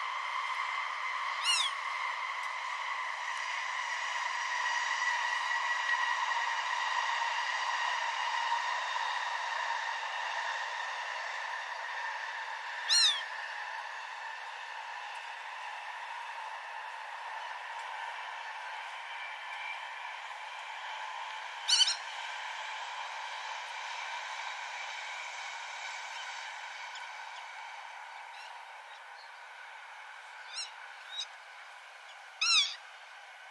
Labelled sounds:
Black-tailed Godwit (Limosa limosa)